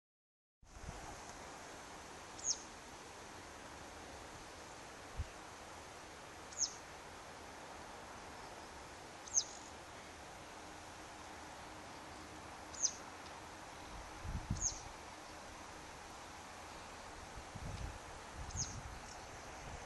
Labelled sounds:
Citrine Wagtail (Motacilla citreola)
- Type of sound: call
- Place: Hof HaCarmel, Haifa District, Israel
- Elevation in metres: 0
- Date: 2013-10-13 07:00